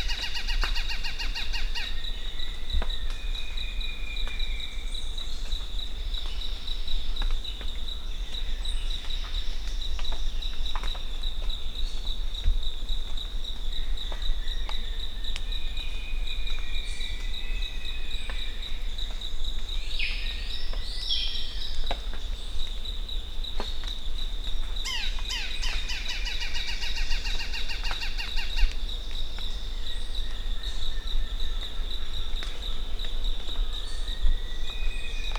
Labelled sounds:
Grey-hooded Flycatcher (Mionectes rufiventris)
- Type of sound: song